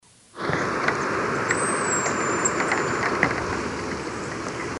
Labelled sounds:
Barred Fruiteater (Pipreola arcuata)
- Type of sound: wheen
- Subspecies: arcuata
- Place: Morona-Santiago: Tambo de Ashilán, upper Río Upano, Ecuador
- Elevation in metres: 3150
- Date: 1993-02-16 14:50